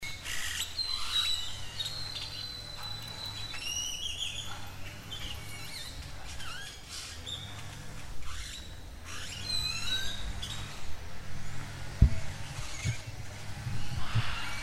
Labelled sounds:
Great-tailed Grackle (Quiscalus mexicanus)
- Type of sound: song
- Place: Copan Ruinas, Copan, Honduras
- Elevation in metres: 700
- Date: 2014-10-12 08:00